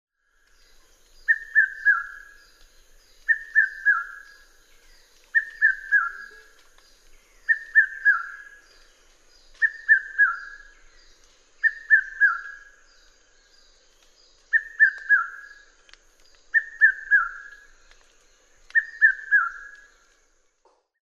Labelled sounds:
Red-chested Cuckoo (Cuculus solitarius)
- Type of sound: song
- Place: Budongo Eco lodge, Uganda
- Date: 2022-06-18 09:00